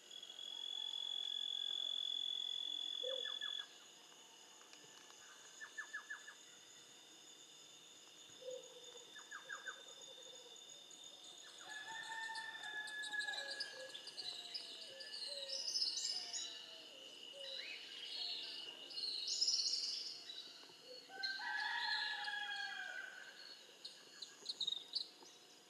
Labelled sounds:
Elf Owl (Micrathene whitneyi)
- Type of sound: call